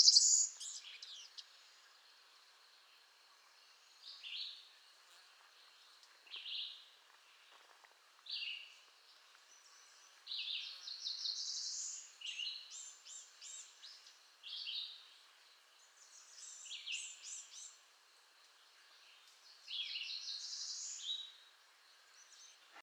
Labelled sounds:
Cerulean Warbler (Setophaga cerulea)
- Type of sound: song